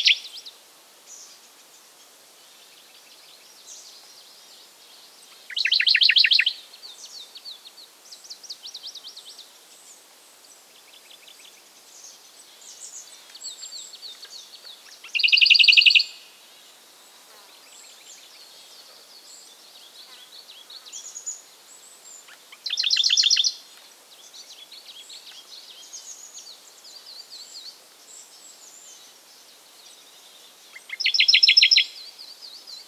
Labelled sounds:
Radde's Warbler (Phylloscopus schwarzi)
- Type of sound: song